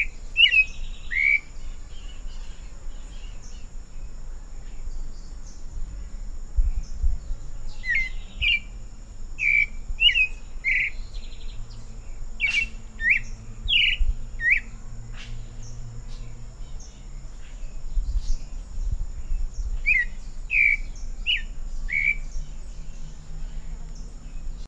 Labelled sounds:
Creamy-bellied Thrush (Turdus amaurochalinus)
- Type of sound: song